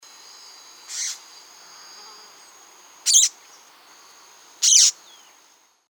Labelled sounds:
Rufous-tailed Antbird (Drymophila genei)
- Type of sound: call
- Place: Road to Pedra do Baú, Campos do Jordão, SP, Brazil
- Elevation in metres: 1400
- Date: 2002-04-02 09:20
- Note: High altitude montane forest with bamboo